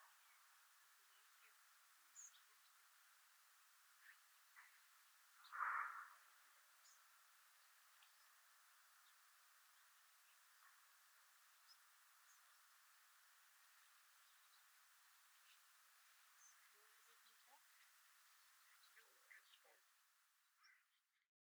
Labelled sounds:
Ortolan Bunting (Emberiza hortulana)
- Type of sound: flight call